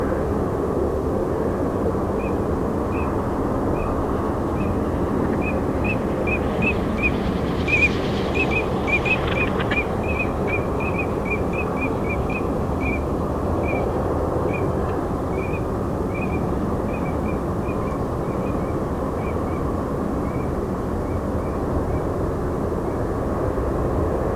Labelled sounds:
Eurasian Teal (Anas crecca)
- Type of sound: call, nocturnal flight call
- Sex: female, male
- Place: Great Britain (near Shirley), West Midlands, England, United Kingdom
- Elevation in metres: 130
- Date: 2020-03-22 23:30